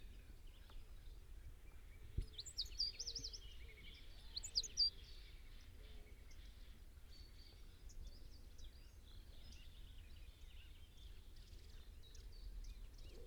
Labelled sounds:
Eurasian Wren (Troglodytes troglodytes)
- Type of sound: song
- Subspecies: troglodytes
- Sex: male
- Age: adult
- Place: Redale District (near West Lutton), North Yorkshire, England, United Kingdom
- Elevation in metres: 100
- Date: 2021-04-18 06:18
- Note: Wren song ... dpa 4060s in parabolic to MxPre3 ... not edited ... background noise